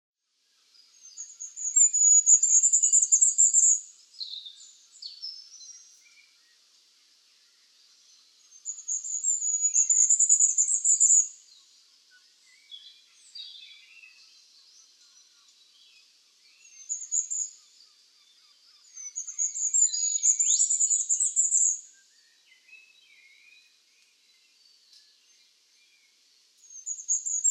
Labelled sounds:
Madeira Firecrest (Regulus madeirensis)
- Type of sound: song
- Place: São Gonçalo, Madeira, Madeira, Portugal
- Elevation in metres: 500
- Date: 2017-06-06 16:30